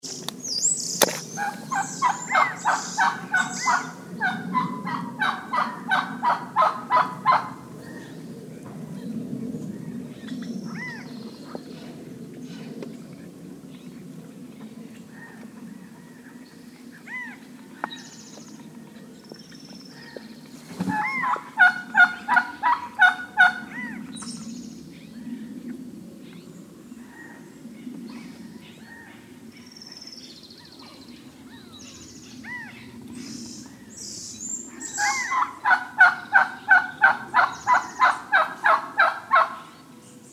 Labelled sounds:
Wild Turkey (Meleagris gallopavo)
- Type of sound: call
- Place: Pinnacles National Park, San Benito County, California, United States
- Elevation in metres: 480
- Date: 2019-05-22 08:00